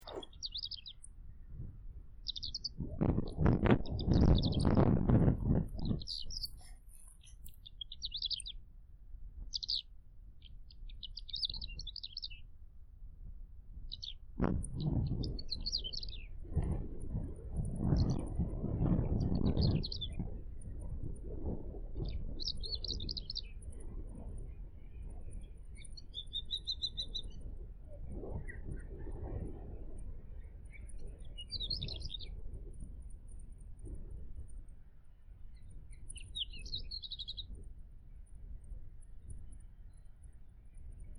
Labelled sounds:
Greater Short-toed Lark (Calandrella brachydactyla)
- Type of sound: song
- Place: Cabras, Provincia di Oristano, Sardegna, Italy
- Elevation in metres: 0
- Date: 2016-07-06 14:30